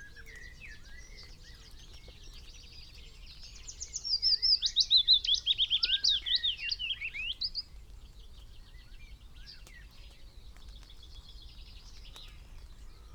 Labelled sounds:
Willow Warbler (Phylloscopus trochilus)
- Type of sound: song